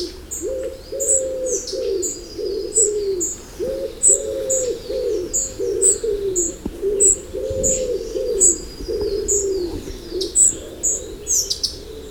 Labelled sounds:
Spotted Flycatcher (Muscicapa striata)